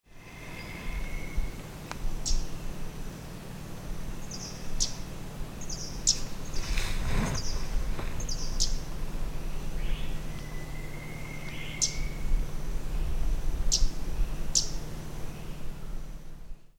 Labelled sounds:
Red-capped Flowerpecker (Dicaeum geelvinkianum)
- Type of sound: call
- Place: Maruba River, Southern Highlands Province, Papua New Guinea
- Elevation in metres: 2050
- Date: 2008-04-08 11:00